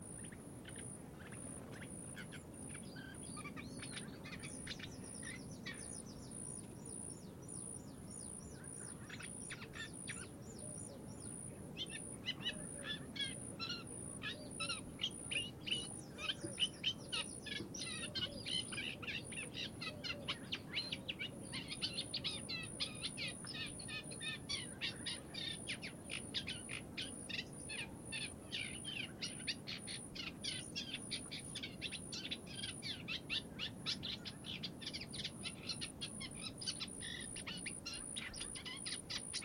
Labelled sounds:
Eurasian Reed Warbler (Acrocephalus scirpaceus)
- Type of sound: song
- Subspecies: scirpaceus
- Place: Grand-Bassam, Sud-Comoé, Ivory Coast
- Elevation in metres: 0
- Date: 2017-01-11 08:30
- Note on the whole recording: Much less powerful than spring song. In bushes near the mouth of the Comoé river